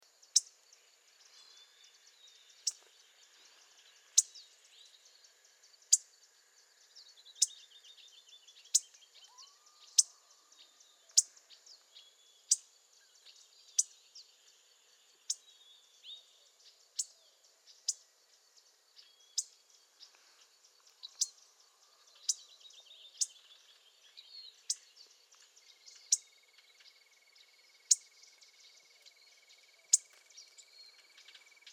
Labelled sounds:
Indigo Bunting (Passerina cyanea)
- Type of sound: call
- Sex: female
- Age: adult
- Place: Leslie Canyon National Wildlife Refuge, Cochise County, Arizona, United States
- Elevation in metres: 1400
- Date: 2020-07-16 05:50
- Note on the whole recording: female, perhaps agitated at my presence, presumably about a nest or fledged young (although rare, this species is known to nest in this area)